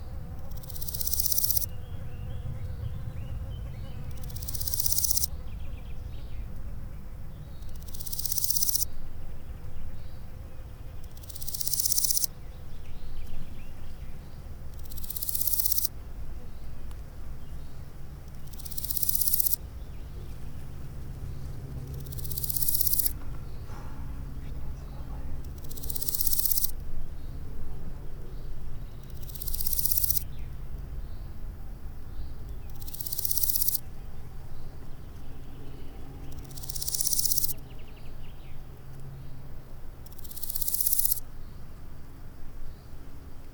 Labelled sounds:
Chrysochraon dispar
- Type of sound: calling song
- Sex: male
- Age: adult
- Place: Arrondissement de Belley (near Bénonces), Ain, Auvergne-Rhône-Alpes, France
- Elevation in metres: 600
- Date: 2023-06-28 14:00